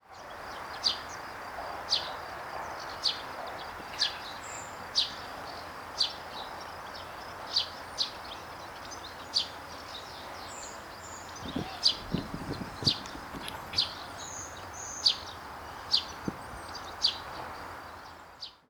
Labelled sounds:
House Sparrow (Passer domesticus)
- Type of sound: call
- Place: observatorio de la rocina, el rocío, huelva, andalucía, Spain
- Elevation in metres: 10
- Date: 2022-07-02 10:14